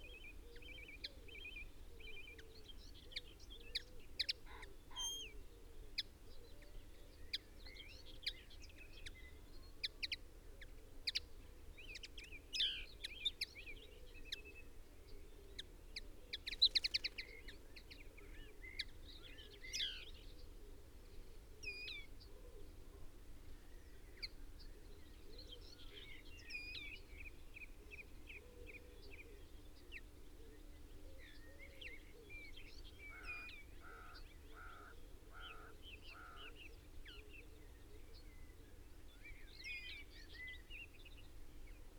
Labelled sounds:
Common Linnet (Linaria cannabina)
- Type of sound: song